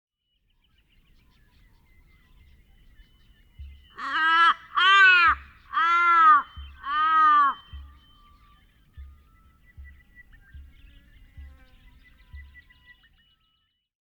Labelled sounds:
Australian Raven (Corvus coronoides)
- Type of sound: call
- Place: Paroo Darling National Park, New South Wales, Australia
- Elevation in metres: 120
- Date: 2020-08-30 08:00